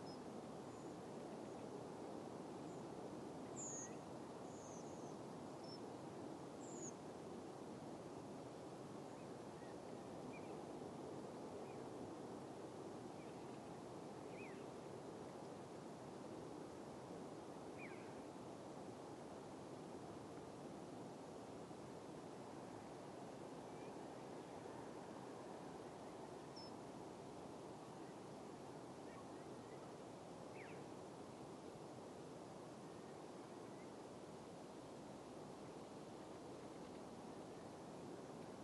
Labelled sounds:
Redwing (Turdus iliacus)
- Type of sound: flight call